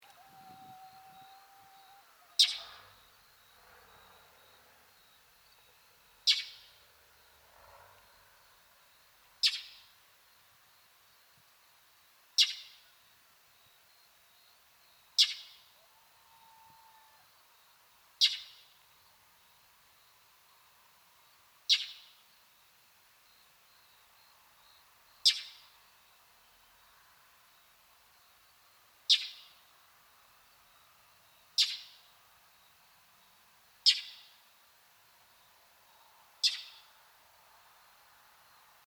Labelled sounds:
Northern Mockingbird (Mimus polyglottos)
- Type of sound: alarm call
- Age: adult
- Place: Hidden Beaches, Blythe, Riverside County, California, United States
- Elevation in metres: 80
- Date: 2020-04-29 19:00
- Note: About 10m away in suburban neighborhood. Alarming at a house cat. Coyote in the background at the beginning